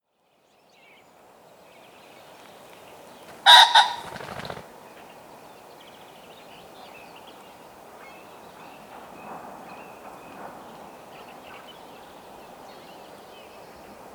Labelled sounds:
Common Pheasant (Phasianus colchicus)
- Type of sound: song
- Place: Porvarinlahti, Helsinki, Uusimaa, Finland
- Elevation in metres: 10
- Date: 2020-04-11 07:00
- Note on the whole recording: Very long intervals between phrases: the bird shouts at 3'' and 1'24''